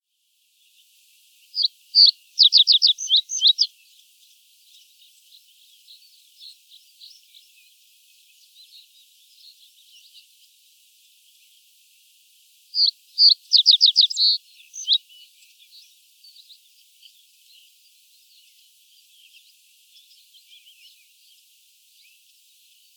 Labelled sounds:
Common Reed Bunting (Emberiza schoeniclus)
- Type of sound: song
- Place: Angelteich Ruesdorfer Moor, Heide, Schleswig-Holstein, Germany
- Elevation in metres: 1
- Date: 2011-06-20
- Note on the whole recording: in pastures with ditches and shrubs